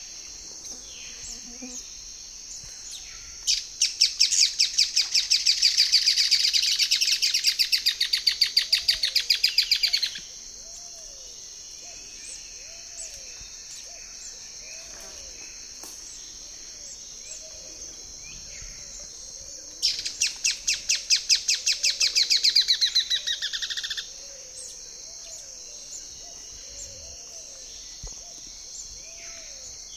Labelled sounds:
Orinoco Softtail (Thripophaga cherriei)
- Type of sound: song
- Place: Amazonas, Venezuela
- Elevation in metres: 90
- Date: 2006-12-20 06:00